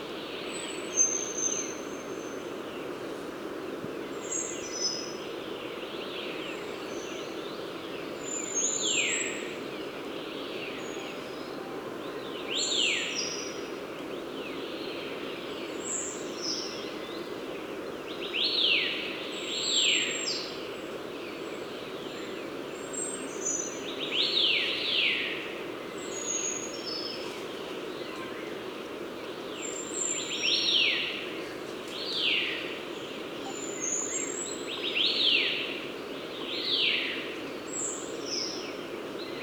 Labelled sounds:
Snowy-browed Flycatcher (Ficedula hyperythra)
- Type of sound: song
- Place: Lalashan, Taiwan
- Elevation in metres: 1600
- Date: 2021-04-07 09:30